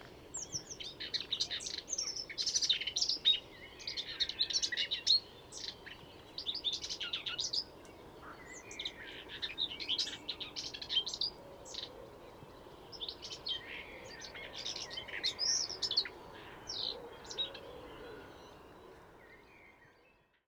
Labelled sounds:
Common Whitethroat (Curruca communis)
- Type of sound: song